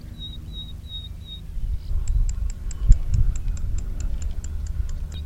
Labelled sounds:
Wing-snapping Cisticola (Cisticola ayresii)
- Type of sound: call
- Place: Port Alfred, Western District, Eastern Cape, South Africa
- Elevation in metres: 120
- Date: 2014-08-31 09:30